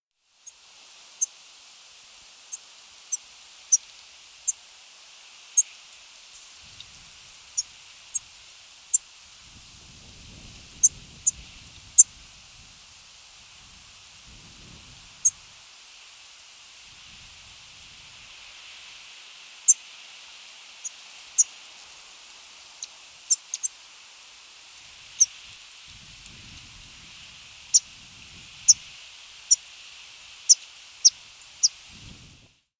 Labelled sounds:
Plumbeous Sierra Finch (Geospizopsis unicolor)
- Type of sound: call
- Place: Abra Malaga area, Cuzco, Peru
- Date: 2009-08-02 10:00
- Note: ID certainty 100%. (Archiv. tape 547 side A track 189 seq. A)